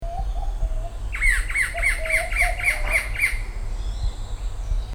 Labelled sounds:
Buff-breasted Paradise Kingfisher (Tanysiptera sylvia)
- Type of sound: song
- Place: Kingfisher Park Julatten, Atherton Tableland Qld, Australia
- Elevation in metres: 410
- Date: 2010-12-05 10:00